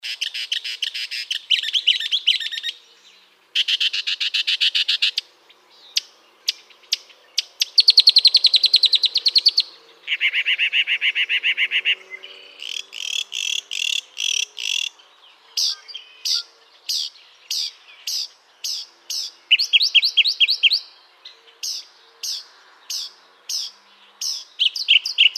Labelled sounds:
Northern Mockingbird (Mimus polyglottos)
- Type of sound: song
- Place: Crow Valley Campground, Pawnee Grasslands, CO, United States
- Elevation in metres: 1500
- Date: 2014-06-04 05:19